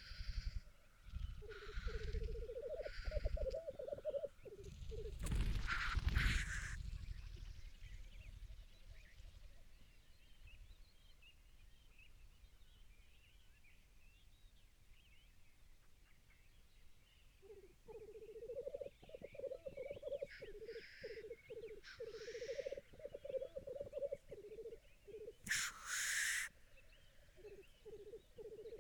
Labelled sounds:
Black Grouse (Lyrurus tetrix)